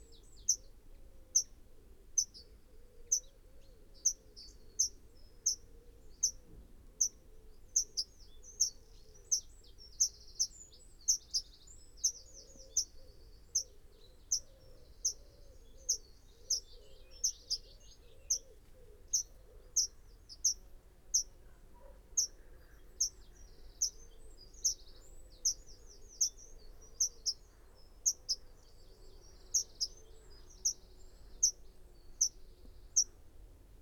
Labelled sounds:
Yellowhammer (Emberiza citrinella)
- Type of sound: call